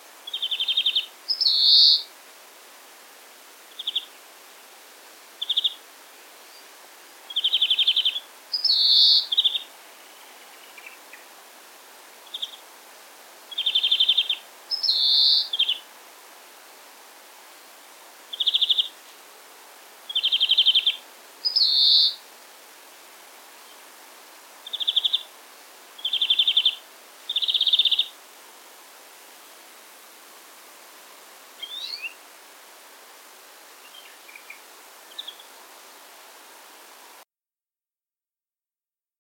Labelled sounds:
European Greenfinch (Chloris chloris)
- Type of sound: song